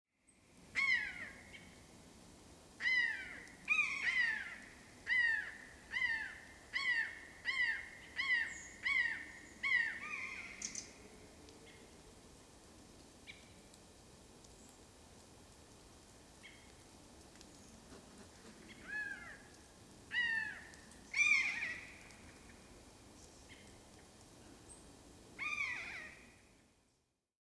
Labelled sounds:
Common Buzzard (Buteo buteo)
- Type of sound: call
- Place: Souvigny-de-Touraine, Indre-et-Loire, Centre-Val de Loire, France
- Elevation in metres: 130
- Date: 2022-12-27 12:35
- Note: High-pass filtered. ls5 + stereo clippy em172